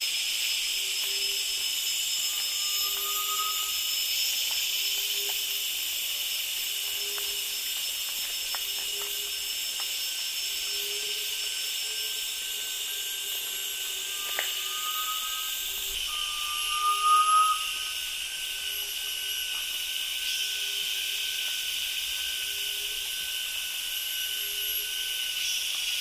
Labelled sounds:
Garnet Pitta (Erythropitta granatina)
- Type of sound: song
- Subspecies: coccinea
- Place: Taman Negara, Sungai Relau, Merapoh, Pahang, Malaysia
- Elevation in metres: 180
- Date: 2013-09-08 10:30